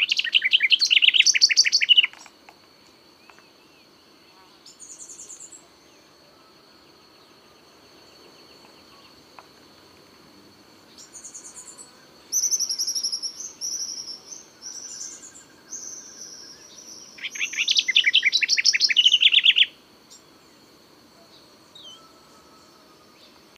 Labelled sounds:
House Wren (Troglodytes aedon)
- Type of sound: song